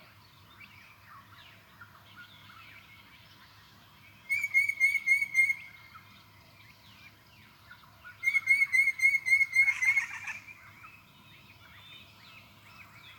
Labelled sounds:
Yellow-throated Miner (Manorina flavigula)
- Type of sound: dawn song